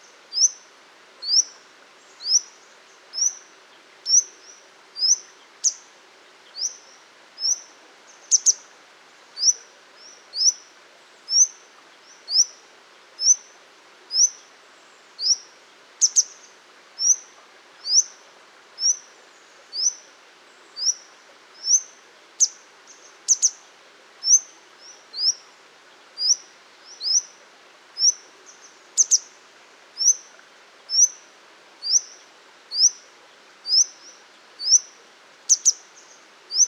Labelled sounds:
Grey Wagtail (Motacilla cinerea)
- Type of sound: alarm call